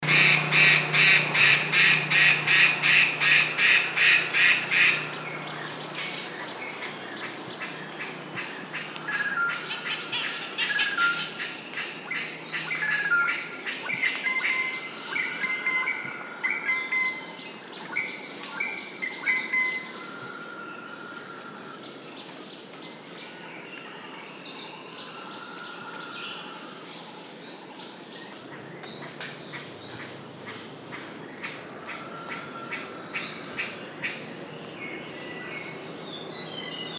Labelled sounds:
Black-and-red Broadbill (Cymbirhynchus macrorhynchos)
- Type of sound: call
- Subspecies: malaccensis
- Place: Cát Tiên National Park, Tân Phú, Dong Nai, Vietnam
- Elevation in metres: 140
- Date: 2014-03-15 06:42